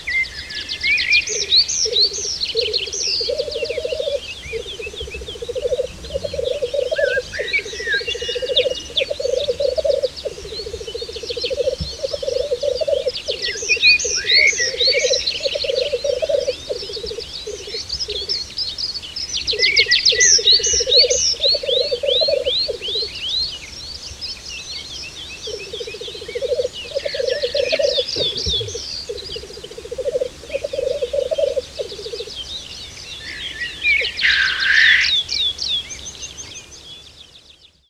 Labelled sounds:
Black Grouse (Lyrurus tetrix)
- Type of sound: song